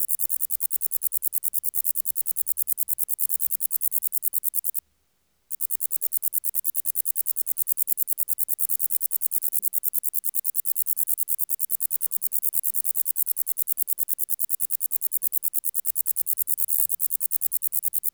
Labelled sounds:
Croatian Meadow Bush-cricket (Bicolorana kraussi)
- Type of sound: calling song